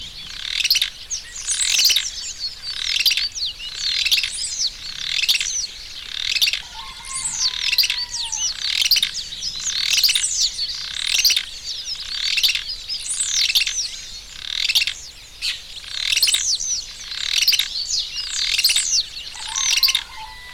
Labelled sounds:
Tawny-crowned Pygmy Tyrant (Euscarthmus meloryphus)
- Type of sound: song
- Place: Quibor - Sanare road, Lara, Venezuela
- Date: 2000-07-22 06:00
- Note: ID certainty 100%. (Archiv. tape 111 side A track 5 seq. A)